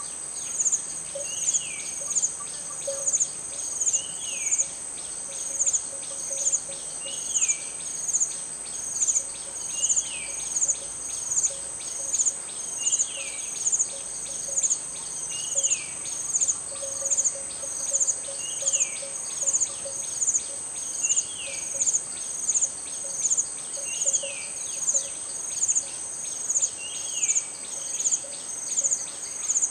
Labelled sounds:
Puff-throated Babbler (Pellorneum ruficeps)
- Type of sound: call